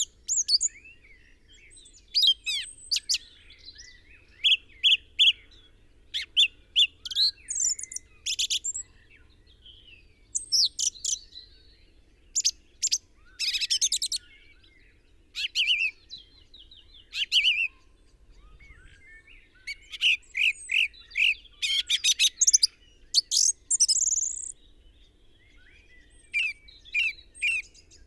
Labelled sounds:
Song Thrush (Turdus philomelos)
- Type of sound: song